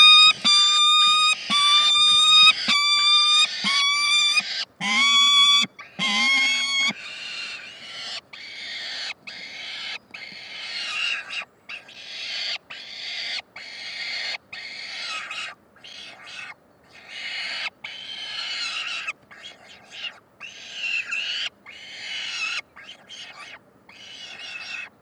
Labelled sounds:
Peregrine Falcon (Falco peregrinus)
- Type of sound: begging call